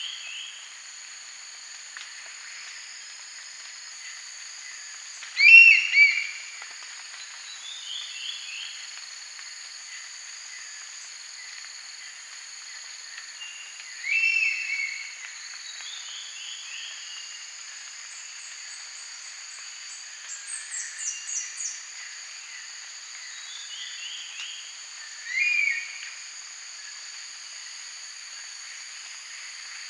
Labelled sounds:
Crested Serpent Eagle (Spilornis cheela)
- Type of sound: call